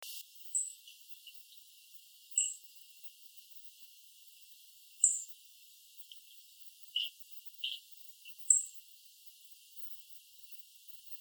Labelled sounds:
Song Thrush (Turdus philomelos)
- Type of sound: call
- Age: adult
- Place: Augsburg, Siebenbrunn-Süd north, Germany
- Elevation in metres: 500
- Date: 2017-09-30 09:30